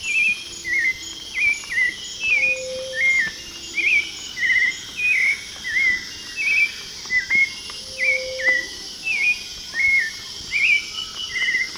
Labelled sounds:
Hauxwell's Thrush (Turdus hauxwelli)
- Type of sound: song